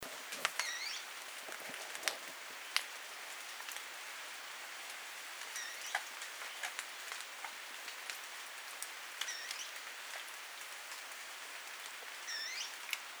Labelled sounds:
Jet Manakin (Chloropipo unicolor)
- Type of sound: song
- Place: Fundo Alto Nieva, San Martin dept, Peru
- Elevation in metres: 1900
- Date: 2015-07-26 10:30
- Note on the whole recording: Response to playback from adult male perched 3m up in understory of cloudforest, and foraging at fruiting melastome. Regularly flashing white underwing with nervous wing-flicks. Light rain